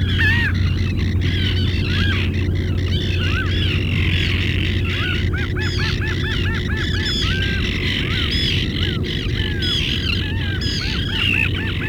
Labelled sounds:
Common Tern (Sterna hirundo)
- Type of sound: call